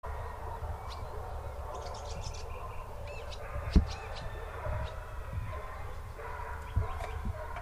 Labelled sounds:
Barn Swallow (Hirundo rustica)
- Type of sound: flight call
- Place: lora del río, sevilla, andalucía, Spain
- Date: 2014-05-10
- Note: Mediterranean mixed forest with Olea europaea, Quercus Spp. and Pinus Pinea with bushes of Mirtus Comunis, Cistus Spp., and another species. Bosque mediterráneo de olivos, pinos y encinas mezclado con abundante matorral de jara, mirto y otras especies